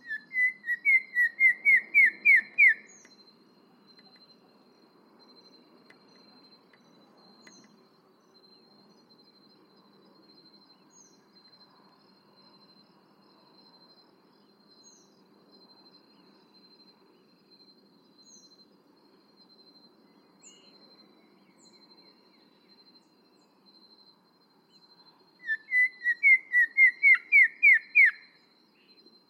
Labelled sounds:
White-browed Antpitta (Hylopezus ochroleucus)
- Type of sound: song